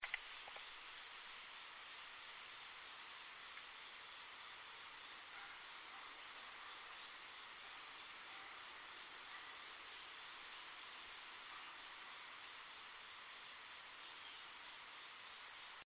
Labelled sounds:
Cape May Warbler (Setophaga tigrina)
- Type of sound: flight call
- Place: Elkins Park, PA, United States
- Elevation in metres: 60
- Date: 2016-09-06 06:45